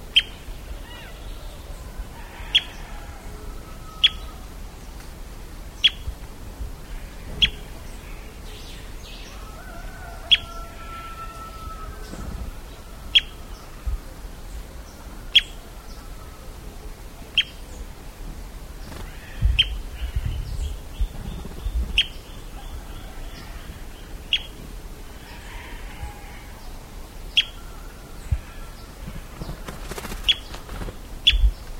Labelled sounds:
Small-billed Elaenia (Elaenia parvirostris)
- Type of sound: call